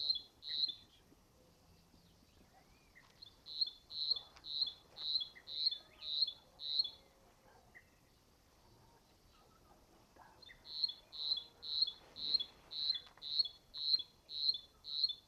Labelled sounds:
Russet Bush Warbler (Locustella mandelli)
- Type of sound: call